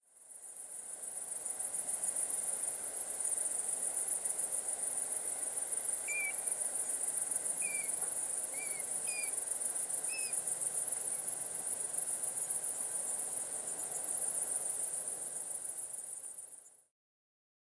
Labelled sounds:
Grey Plover (Pluvialis squatarola)
- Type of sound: nocturnal flight call
- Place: Landsort, Nynäshamn Municipality, Stockholms län, Sweden
- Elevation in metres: 10
- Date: 2021-08-16 00:00